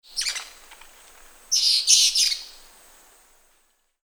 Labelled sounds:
Sulphury Flycatcher (Tyrannopsis sulphurea)
- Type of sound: canto
- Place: Campinaranas de Abunã, Brazil
- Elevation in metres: 100
- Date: 2018-07-15 12:05